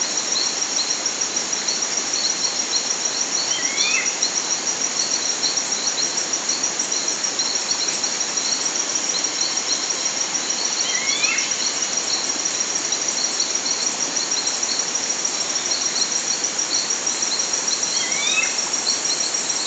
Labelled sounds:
Spectacled Thrush (Turdus nudigenis)
- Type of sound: call